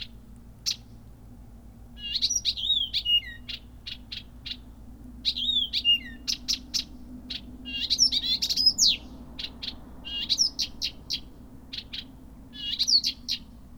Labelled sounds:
Blyth's Reed Warbler (Acrocephalus dumetorum)